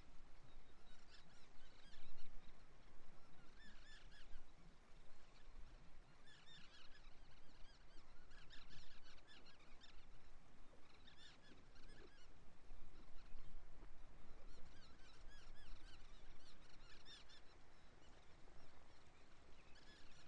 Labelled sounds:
Plain Laughingthrush (Pterorhinus davidi)
- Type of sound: call